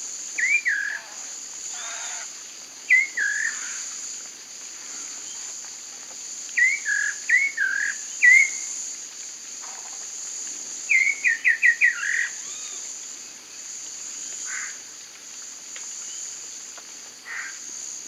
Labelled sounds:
Tropical Mockingbird (Mimus gilvus)
- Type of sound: song